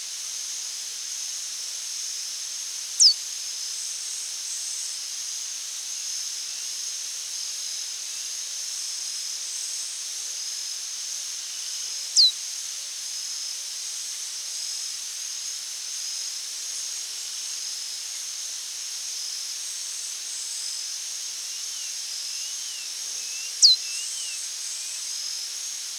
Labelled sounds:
Copper Seedeater (Sporophila bouvreuil)
- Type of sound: call
- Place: Rio Araguaia, Parque Estadual do Cantão, Pium, Tocantins, Brazil
- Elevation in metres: 160
- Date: 2000-01-15 7:12
- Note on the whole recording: DCB 299-2e